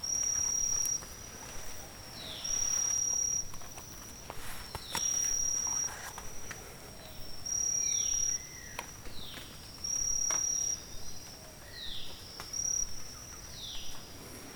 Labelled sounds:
Orange-breasted Trogon (Harpactes oreskios)
- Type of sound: song